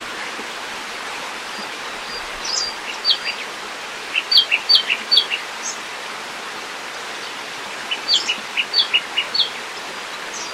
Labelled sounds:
Sri Lanka White-eye (Zosterops ceylonensis)
- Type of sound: call
- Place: Horton Plains, Sri Lanka
- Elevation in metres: 2100
- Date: 2014-12-13 09:00